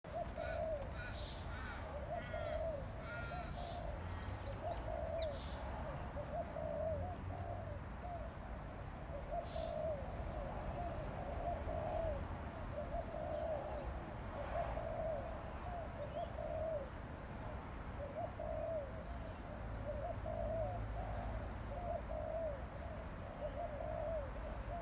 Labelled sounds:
Spotted Dove (Spilopelia chinensis)
- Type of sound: dawn song
- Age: adult
- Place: Preston, Darebin City, Victoria, Australia
- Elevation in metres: 60
- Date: 2018-11-07 05:50
- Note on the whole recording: An early morning streetscape recording made with an iPhone. Multiple birds calling up and down a suburban street